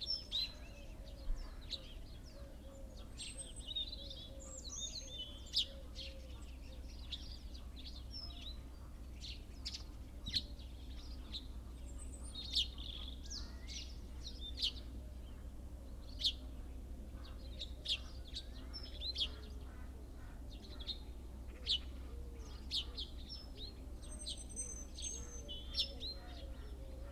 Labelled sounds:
Great Tit (Parus major)
- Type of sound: call